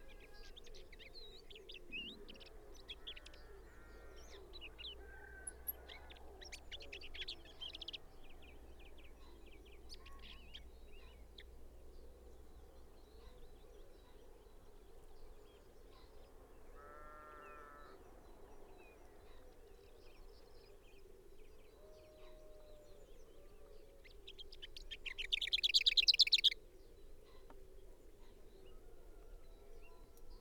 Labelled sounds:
Lesser Whitethroat (Curruca curruca)
- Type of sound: song